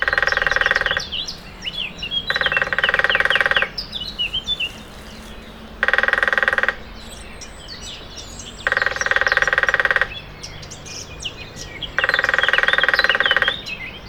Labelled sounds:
Lesser Spotted Woodpecker (Dryobates minor)
- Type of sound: drumming